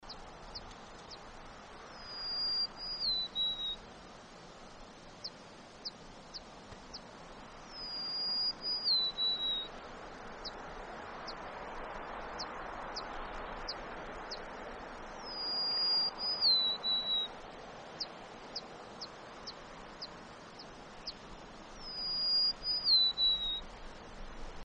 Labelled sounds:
Golden-crowned Sparrow (Zonotrichia atricapilla)
- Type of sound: song
- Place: Fourth-of-July Creek, Denali National Preserve, Alaska, United States
- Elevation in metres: 637
- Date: 2012-05-21
- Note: Repeated song with several short, broadband calls between. Fourth-of-July creek in the background